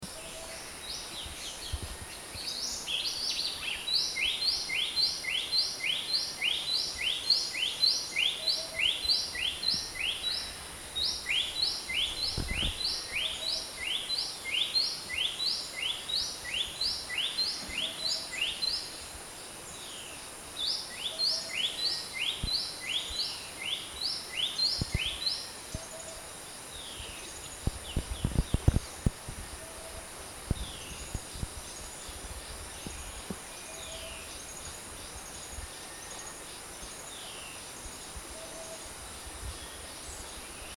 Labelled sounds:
Orange-bellied Leafbird (Chloropsis hardwickii)
- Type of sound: call
- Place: Telecom loop. Fraser's Hill (Bukit Fraser), Pahang, Malaysia
- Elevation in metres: 1300
- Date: 2022-06-02 07:30